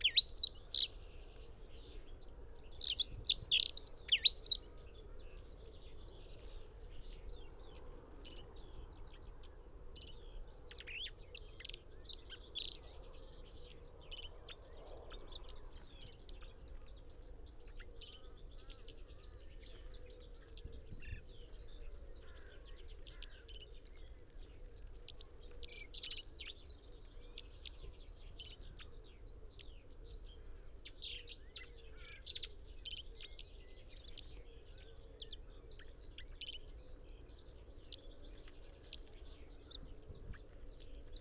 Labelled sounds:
Dunnock (Prunella modularis)
- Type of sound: song, subsong
- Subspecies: modularis
- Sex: male, uncertain
- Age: adult
- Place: Ryedale District (near Helperthorpe), North Yorkshire, England, United Kingdom
- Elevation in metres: 80
- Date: 2020-03-25 06:34
- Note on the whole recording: Dunnock song ... dpa 4060s in parabolic to MixPre3 ... not filtered ... background noise ... at least four birds in a small space ... lots of wing waving and flicking